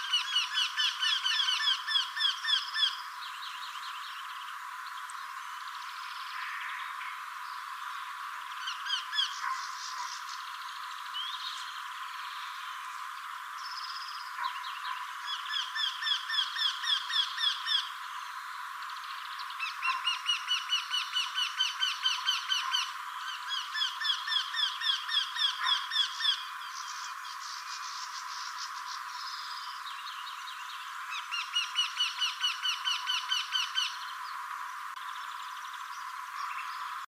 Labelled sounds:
Eurasian Wryneck (Jynx torquilla)
- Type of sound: song